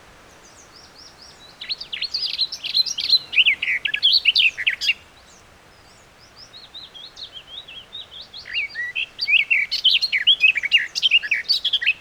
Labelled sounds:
Garden Warbler (Sylvia borin)